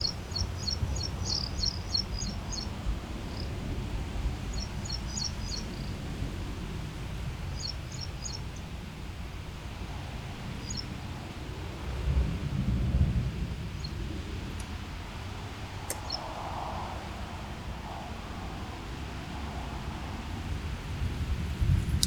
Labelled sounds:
Delicate Prinia (Prinia lepida)
- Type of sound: song
- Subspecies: lepida
- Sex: male
- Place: Dammam, Dammam, Eastern Province, Saudi Arabia
- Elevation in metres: 0
- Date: 2022-04-07 08:00
- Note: 2nd and 3rd of five singing males recorded at this site